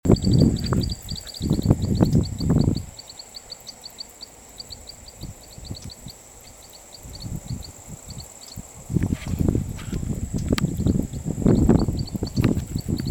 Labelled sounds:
Plain Prinia (Prinia inornata)
- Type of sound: call
- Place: saldi pond amreli gujarat India, India
- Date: 2011-09-28